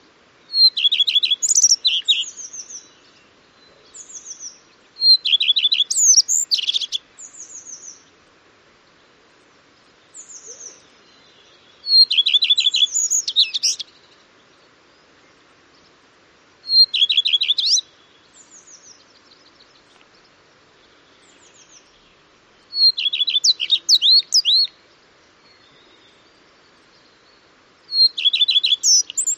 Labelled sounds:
Common Redstart (Phoenicurus phoenicurus)
- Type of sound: song